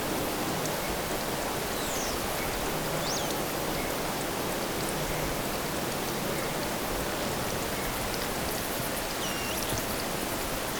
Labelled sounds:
Black Saw-wing (Psalidoprocne pristoptera)
- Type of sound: call
- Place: Rock wall, Chita Forest, southern Udzungwa Scarp (btw Funo and Suni camps), Tanzania
- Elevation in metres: 1348
- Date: 2019-07-22 10:16